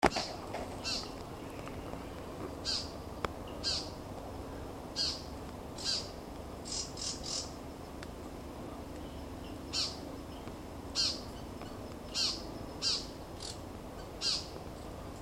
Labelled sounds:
Pale-yellow Robin (Tregellasia capito)
- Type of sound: alarm call
- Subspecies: nana
- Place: Cassowary House, Kuranda, Queensland, Australia
- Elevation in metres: 360
- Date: 2013-06-29 09:00